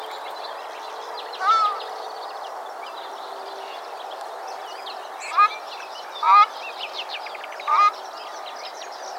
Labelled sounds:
Ruddy Shelduck (Tadorna ferruginea)
- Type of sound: flight call
- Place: Karlsruhe (near Oberhausen-Rheinhausen), Karlsruhe, Baden-Württemberg, Germany
- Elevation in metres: 100
- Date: 2016-05-03 09:30